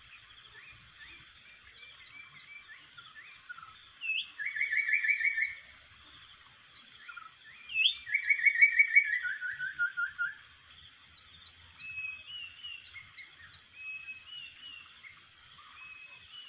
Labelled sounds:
Rüppell's Robin-Chat (Cossypha semirufa)
- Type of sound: imitation